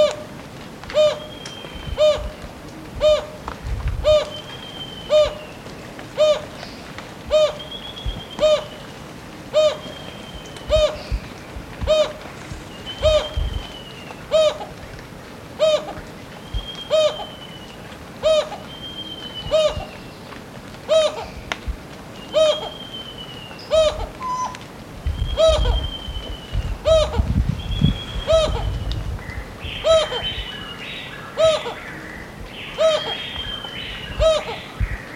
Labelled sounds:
Jocotoco Antpitta (Grallaria ridgelyi)